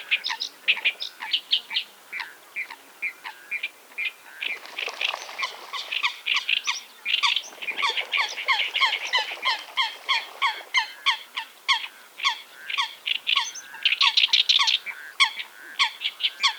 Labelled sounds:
Oriental Reed Warbler (Acrocephalus orientalis)
- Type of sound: song